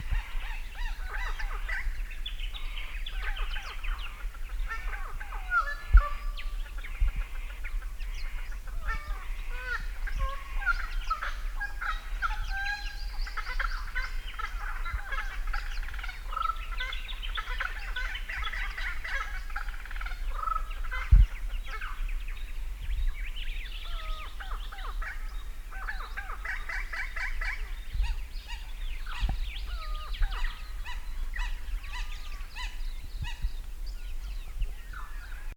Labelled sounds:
Noisy Friarbird (Philemon corniculatus)